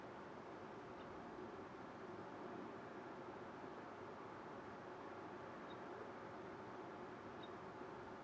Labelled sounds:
Sanderling (Calidris alba)
- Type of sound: nocturnal flight call
- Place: Tredrez, France
- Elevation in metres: 10
- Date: 2020-04-09 06:00